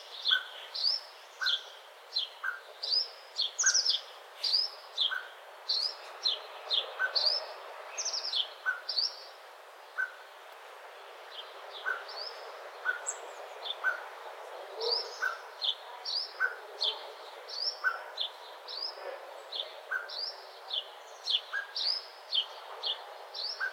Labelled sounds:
House Sparrow (Passer domesticus)
- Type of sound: call